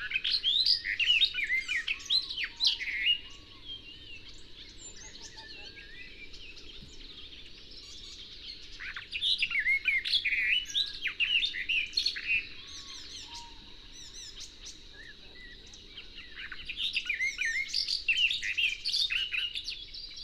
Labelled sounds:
Barred Warbler (Curruca nisoria)
- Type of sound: song